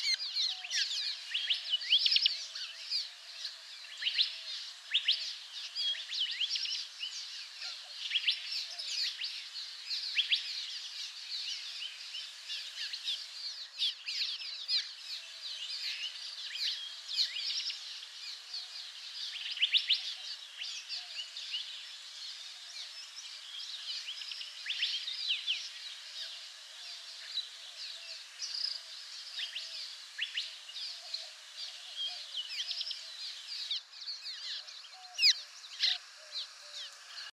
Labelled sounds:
American Cliff Swallow (Petrochelidon pyrrhonota)
- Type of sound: call